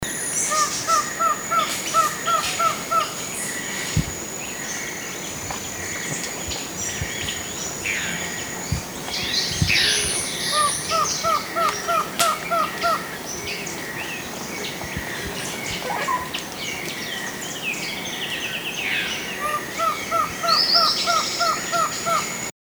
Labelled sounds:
White-shouldered Antshrike (Thamnophilus aethiops)
- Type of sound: song
- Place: Rio Caura south of Maripa, Bolivar, Venezuela
- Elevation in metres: 40
- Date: 2007-01-04 08:00
- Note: Main mystery is the low nasal series that occurs three times in the recording, which came from knee height in dense forest understory on the edge of a clearing. It was part of a mixed species foraging flock. Any background birds you can identify would be greatly appreciated also